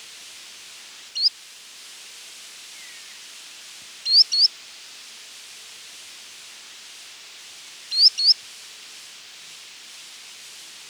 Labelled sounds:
Solitary Sandpiper (Tringa solitaria)
- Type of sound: call
- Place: Rio Araguaia, Parque Estadual do Cantão, Pium, Tocantins, Brazil
- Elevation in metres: 160
- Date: 1999-09-21 10:00
- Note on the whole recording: DCB 280-11